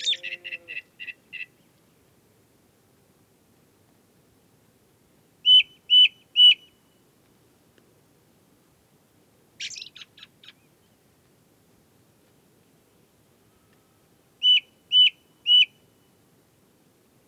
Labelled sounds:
Ring Ouzel (Turdus torquatus)
- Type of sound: song